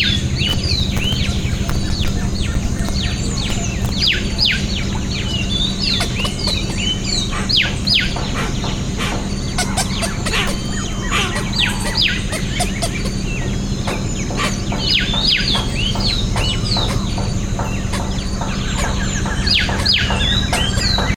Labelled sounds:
Hoatzin (Opisthocomus hoazin)